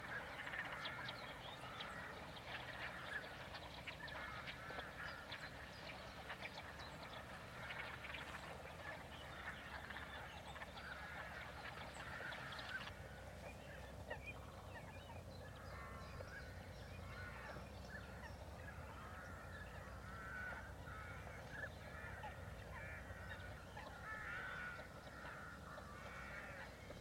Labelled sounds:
Northern Shoveler (Spatula clypeata)
- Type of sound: song
- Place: Sougéal, Ille-et-Vilaine, Bretagne, France
- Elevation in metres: 0
- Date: 2022-03-16 11:00